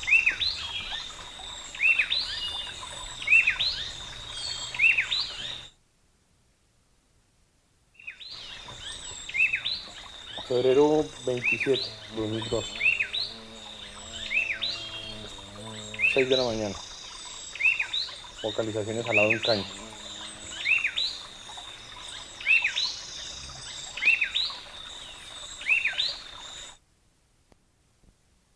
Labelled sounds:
Grey-breasted Wood Wren (Henicorhina leucophrys)